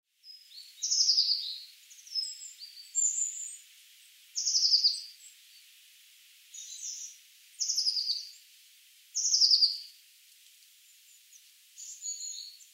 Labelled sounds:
Eurasian Blue Tit (Cyanistes caeruleus)
- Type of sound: call, song
- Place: Zorgvliet, Den Haag, ZH, Netherlands
- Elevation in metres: 4
- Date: 2011-01-30 09:55